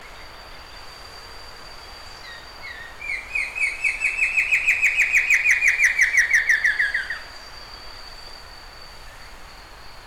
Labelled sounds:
Ivory-billed Woodcreeper (Xiphorhynchus flavigaster)